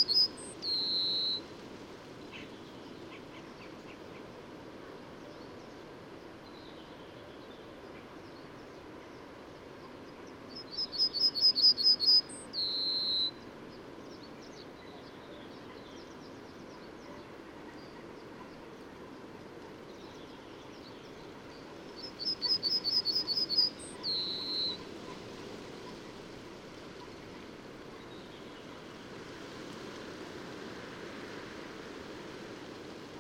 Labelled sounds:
Pine Bunting (Emberiza leucocephalos)
- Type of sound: song